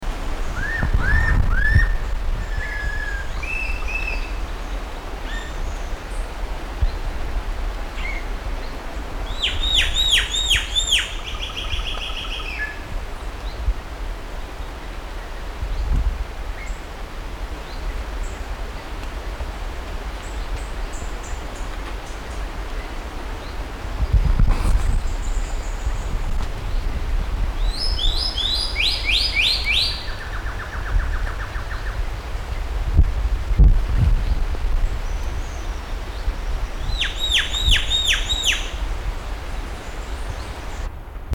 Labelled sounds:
Subtropical Cacique (Cacicus uropygialis)
- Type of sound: call
- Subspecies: leucoramphus
- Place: El Chaco, Ecuador
- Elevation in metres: 1500
- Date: 2005-03-01 9:00